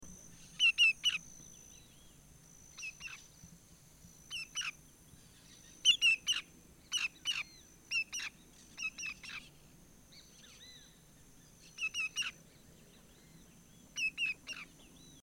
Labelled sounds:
Greater Yellowlegs (Tringa melanoleuca)
- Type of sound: call
- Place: Mana, rice fields, French Guiana
- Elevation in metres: 2
- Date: 2007-07-20